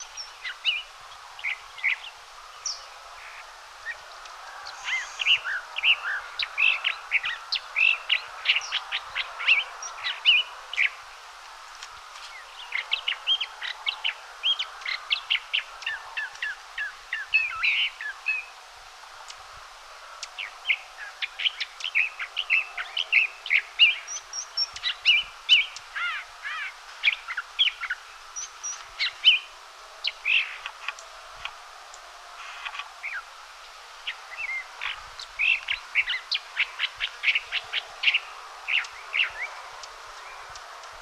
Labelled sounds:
California Thrasher (Toxostoma redivivum)
- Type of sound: song
- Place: Anza-Borrego desert, CA, United States
- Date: 2007-02-20 08:10
- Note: ID certainty 100%. (Archiv. tape 500 side A track 472 seq. A)